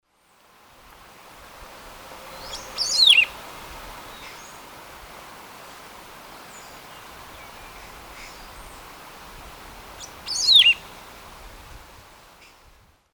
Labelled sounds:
Black-cowled Saltator (Saltator nigriceps)
- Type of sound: song
- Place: Loja: Sozoranga area, Ecuador
- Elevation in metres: 1700